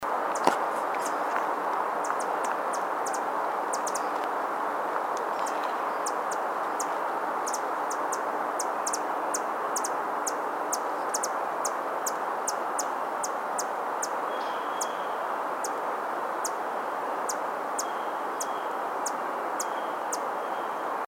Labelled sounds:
Calliope Hummingbird (Selasphorus calliope)
- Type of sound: call
- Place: Baton Rouge, East B. R. Parish, LA, United States
- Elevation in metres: 20
- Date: 2012-01-18 10:15
- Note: A female-plumaged bird that was perched about 5m up in deciduous tree after having visited a feeder. Appeared to be sunning (after a day of rain), and called regularly. Its 'territory' ajoins one of a Selasphorus rufus (see XC93093), from which it could be separated by its higher-pitched, 'sweeter' chip calls